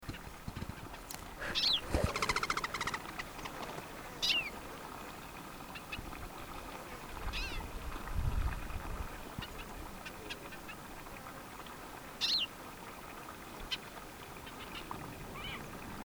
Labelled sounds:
Thick-billed Siskin (Spinus crassirostris)
- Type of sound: call
- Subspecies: amadoni
- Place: General Lagos, Parinacota, Región de Arica y Parinacota, Chile
- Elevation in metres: 4100
- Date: 2015-10-02 14:00
- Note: wings mechanical sound of Golden-spotted Ground-dove